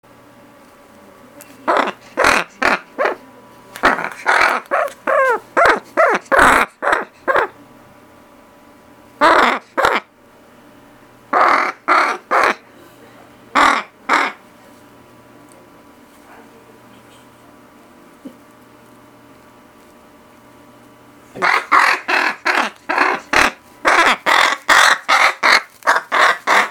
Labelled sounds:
Rook (Corvus frugilegus)
- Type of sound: call
- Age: juvenile
- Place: Cheboksary, gorod Cheboksary, Республика Чувашская - Чувашия, Russian Federation
- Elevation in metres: 190
- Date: 2014-07-10 11:00